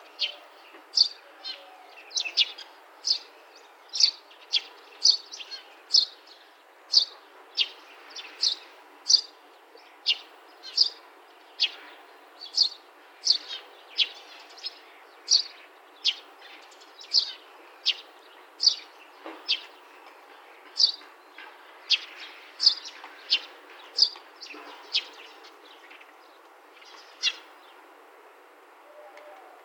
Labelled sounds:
Eurasian Tree Sparrow (Passer montanus)